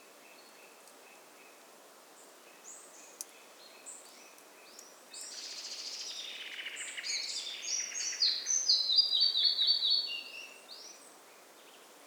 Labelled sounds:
Red-breasted Flycatcher (Ficedula parva)
- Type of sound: song